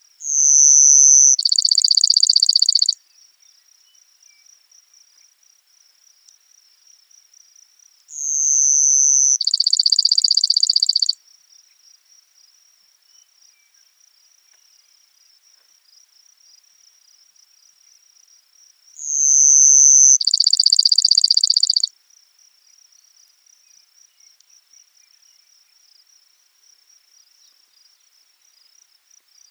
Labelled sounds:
Brewer's Sparrow (Spizella breweri)
- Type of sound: song